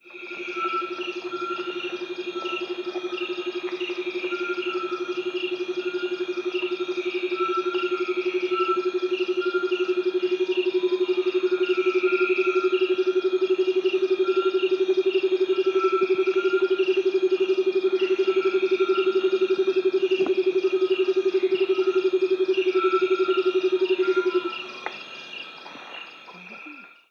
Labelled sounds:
White-fronted Scops Owl (Otus sagittatus)
- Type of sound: song
- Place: Johor (near Mersing), Johor, Malaysia
- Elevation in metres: 0
- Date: 2017-06-18 06:00